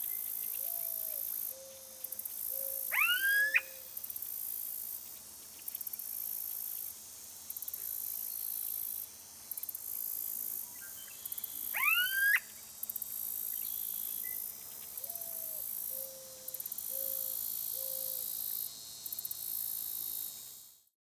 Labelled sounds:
Smooth-billed Ani (Crotophaga ani)